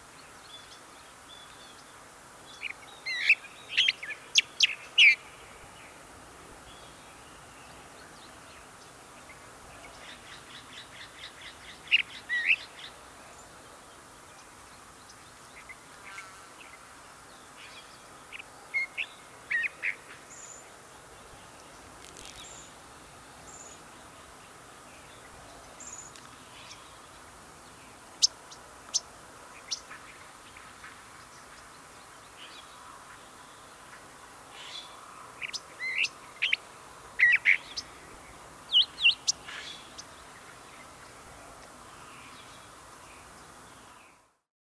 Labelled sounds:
California Thrasher (Toxostoma redivivum)
- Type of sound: song